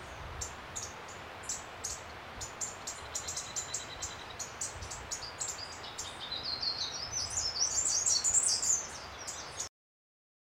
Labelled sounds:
Three-banded Warbler (Basileuterus trifasciatus)